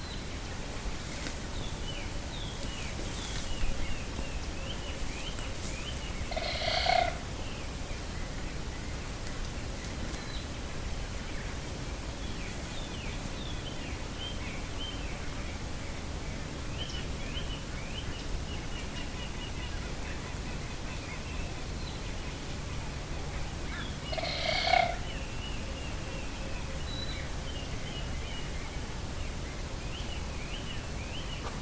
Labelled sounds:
African Broadbill (Smithornis capensis)
- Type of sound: song